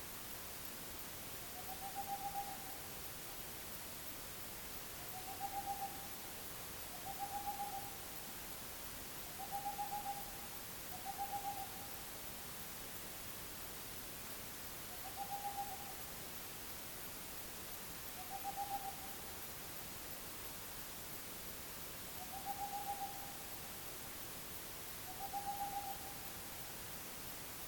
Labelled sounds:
Boreal Owl (Aegolius funereus)